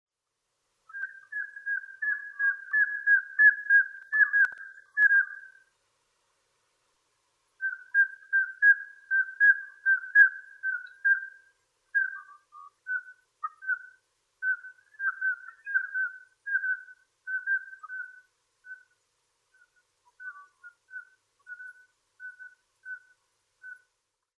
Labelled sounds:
Common Scoter (Melanitta nigra)
- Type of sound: flight call
- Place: Östhammar, Uppsala län, Sweden
- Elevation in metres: 0
- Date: 2019-04-26 23:00
- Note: Migrating birds. Heavily filtered